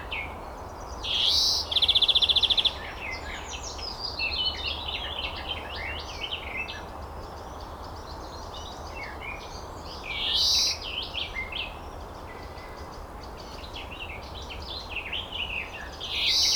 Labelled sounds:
European Greenfinch (Chloris chloris)